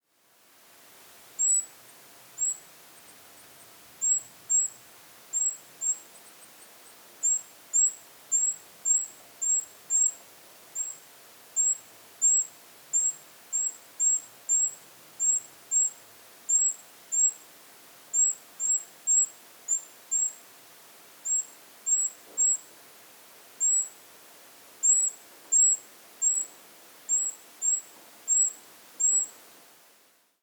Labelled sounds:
Goldcrest (Regulus regulus)
- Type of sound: alarm call, call
- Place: Gemeinde Bürserberg (near Bürserberg), Bludenz District, Vorarlberg, Austria
- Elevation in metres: 1400
- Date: 2022-11-07 11:30
- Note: subalpine coniferous forest / pasture ("Alpgebiet") ZOOM H4n Pro HPF 1000Hz - 6dB